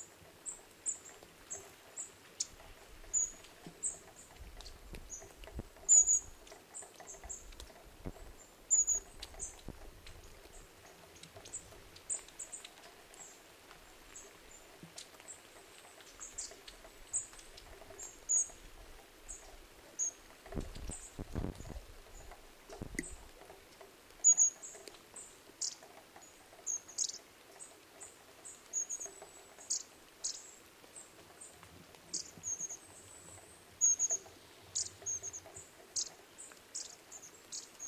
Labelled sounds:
Long-tailed Tit (Aegithalos caudatus)
- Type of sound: call (before chinging place)